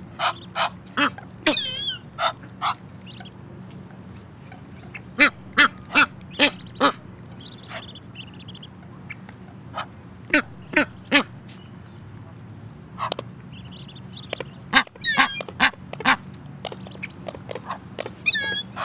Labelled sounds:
Egyptian Goose (Alopochen aegyptiaca)
- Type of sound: call